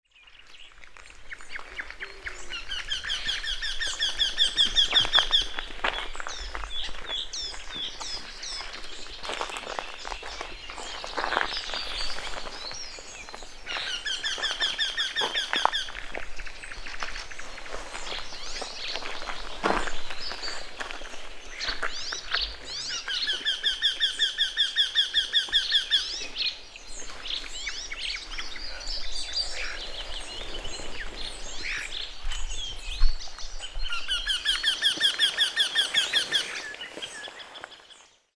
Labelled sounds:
Eurasian Wryneck (Jynx torquilla)
- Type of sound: song
- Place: Haeska, Haapsalu City, Lääne maakond, Estonia
- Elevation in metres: 4
- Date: 2019-05-15 07:23
- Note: Highpass filter, garden/ woodland, many footsteps on the gravel